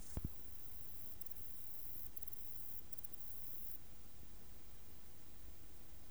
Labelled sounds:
Blackish Meadow Katydid (Conocephalus semivittatus)
- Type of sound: calling song
- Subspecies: semivittatus
- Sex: male
- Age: adult
- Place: New South Wales, Sydney, Australia
- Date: 1983-02-05 19:00
- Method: studio recording
- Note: Filename: cose8216_125.wav; light: position-detection lamp?; tape no.: R83-1; freisitzend, Mikroentfernung 8 cm; im Hintergrund CH4169 (Conocephalus albescens) singend (alternierend)